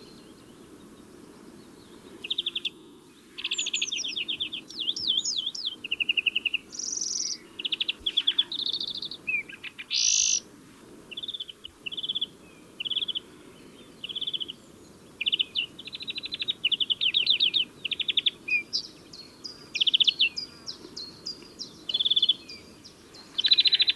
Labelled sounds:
European Greenfinch (Chloris chloris)
- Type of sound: song